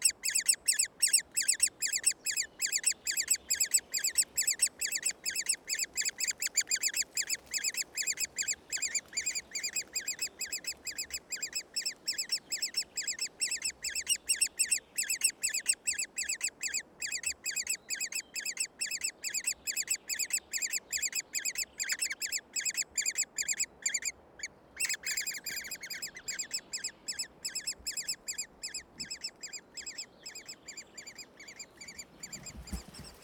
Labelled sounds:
Great Spotted Woodpecker (Dendrocopos major)